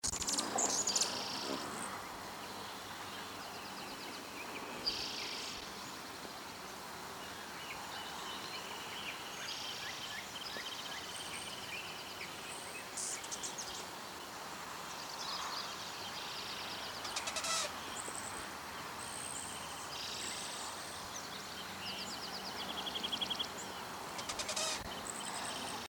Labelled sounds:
Rufous Hummingbird (Selasphorus rufus)
- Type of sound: call
- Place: Old Mission Dam, San Diego River, San Diego County, United States
- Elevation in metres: 200
- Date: 1997-04-20
- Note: migrant adult male; over chaparral slopes during an unusual year of cool weather and late spring migration (I have not observed this behavior from migrants in this area in other years, but several times in this year); two wing noises from displays at 0:17 and 0:24 after a messy chase call at the start and a faint one later on; recording originally put on Xeno-Canto as Calliope, identification questioned in a forum by Nathan Pieplow; beyond the objective basis for his re-identification, I went to my field notes, which were specific about displaying Rufous and said nothing about displaying Calliope (the species was present, not displaying); not quite sure how I went wrong, but wrong I went; thank you, Nathan